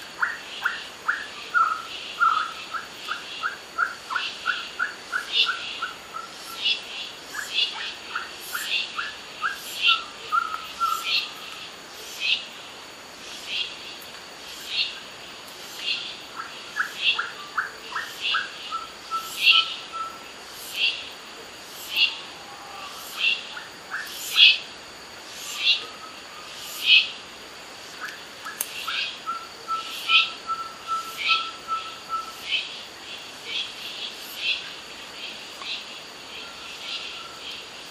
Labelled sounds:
Ferruginous Pygmy Owl (Glaucidium brasilianum)